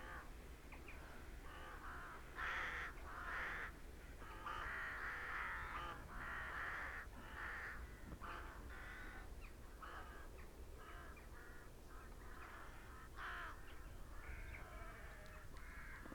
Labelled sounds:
Rook (Corvus frugilegus)